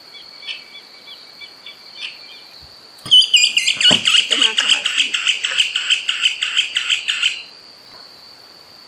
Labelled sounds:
Amazon Kingfisher (Chloroceryle amazona)
- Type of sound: call, song
- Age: adult
- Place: Santa Rita do Novo Destino, Goiás, Chácara Jayrson, Brazil
- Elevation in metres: 500
- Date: 2022-06-16 6:30